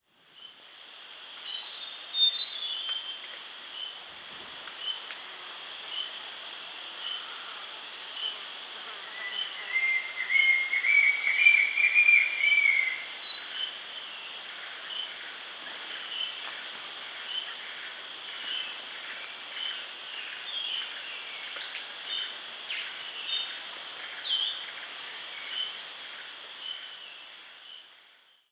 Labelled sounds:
Bornean Blue Flycatcher (Cyornis superbus)
- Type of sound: song
- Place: Borneo Highlands Resort, Sarawak, Malaysia
- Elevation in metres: 950
- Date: 2018-06-28 17:17
- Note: unknown cuckoo at 0:09